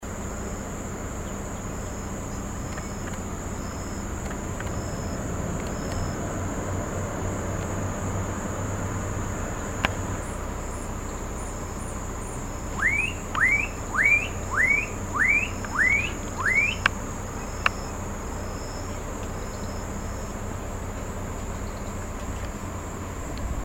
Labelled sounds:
Black-capped Donacobius (Donacobius atricapilla)
- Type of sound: song
- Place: Municipio de Orocué, departamento de Casanare, Colombia
- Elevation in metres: 150
- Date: 2012-11-26 07:30